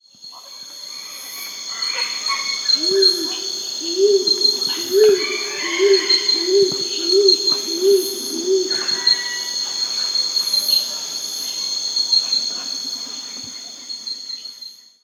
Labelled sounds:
Red-naped Fruit Dove (Ptilinopus dohertyi)
- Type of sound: song
- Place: Katikutana Selatan, Kabupaten Sumba Tengah, Nusa Tenggara Timur, Indonesia
- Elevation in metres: 440
- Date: 2016-04-19 17:00